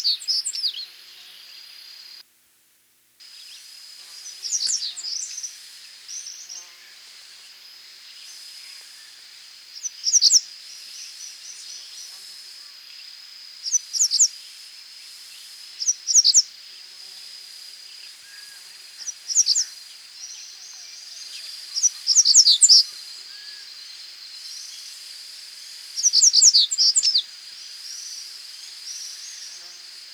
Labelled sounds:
Double-collared Seedeater (Sporophila caerulescens)
- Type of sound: song
- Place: Serra da Cantareira, Mariporã, São Paulo, Brazil
- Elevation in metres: 950
- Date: 1995-01-08 6:00